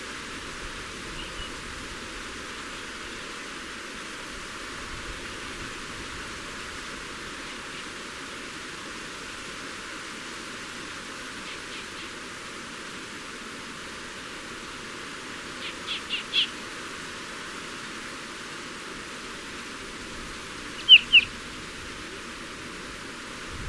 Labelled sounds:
Red-fronted Rosefinch (Carpodacus puniceus)
- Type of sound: call
- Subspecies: longirostris
- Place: Balang Shan Pass, Sichuan, China
- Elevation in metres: 4500
- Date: 2015-06-05 11:30